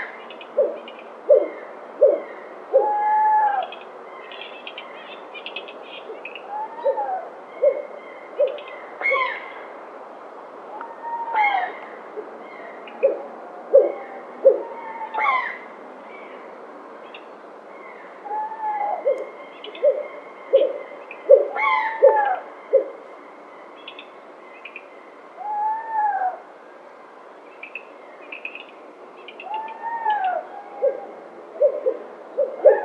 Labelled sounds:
Mottled Owl (Strix virgata)